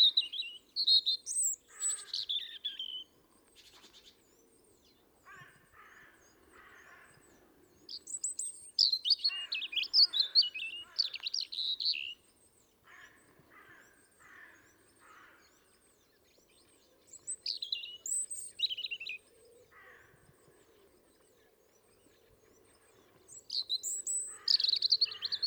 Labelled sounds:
European Robin (Erithacus rubecula)
- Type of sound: song